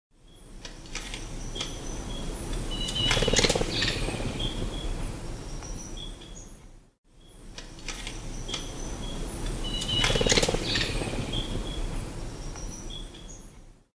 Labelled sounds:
Yellow-vented Woodpecker (Veniliornis dignus)
- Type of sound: call
- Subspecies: dignus
- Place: Esmeraldas: San Vicente Alto, Cordillera de Lachas, Cotacachi-Cayapas Ecological Reserve, Ecuador
- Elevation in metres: 1750